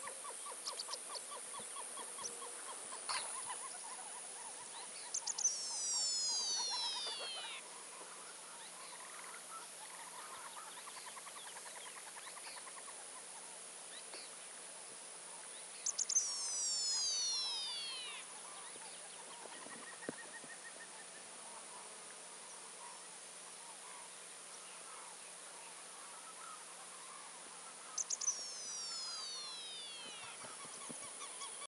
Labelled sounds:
Yellowish Pipit (Anthus lutescens)
- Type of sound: call, flight call
- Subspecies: parvus
- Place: Finca Campo Alegre, Arauca, Colombia
- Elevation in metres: 120
- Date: 2022-11-07 08:21